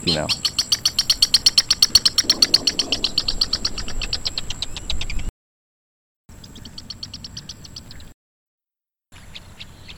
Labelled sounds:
Northern Jacana (Jacana spinosa)
- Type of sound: call
- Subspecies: spinosa
- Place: Palo Grande, Alanje, Provincia de Chiriquí, Panama
- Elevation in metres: 0
- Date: 2018-07-11 11:18
- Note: Three cuts from an individual male. Responded to playback along with a female (XC495591), sexed by small size and shape when compared to the female. Small, shallow pond within a cattle pasture